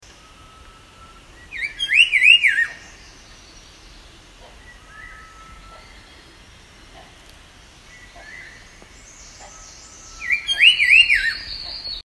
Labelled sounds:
Sikkim Wedge-billed Babbler (Stachyris humei)
- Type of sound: song
- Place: Lingmethang, Mongar, Bhutan
- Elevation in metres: 1800
- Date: 2020-04-27 07:00
- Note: Excellent view of the Sikkim Wedge-billed Babbler